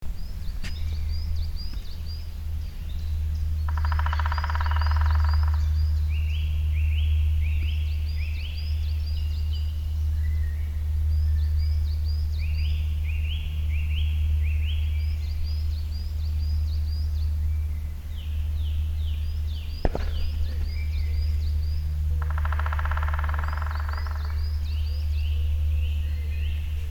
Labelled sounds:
White-backed Woodpecker (Dendrocopos leucotos)
- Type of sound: drumming
- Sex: male
- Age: adult
- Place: Jankovice, Uherské Hradiště, Zlínský kraj, Czech Republic
- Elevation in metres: 100
- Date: 2021-03-29 8:35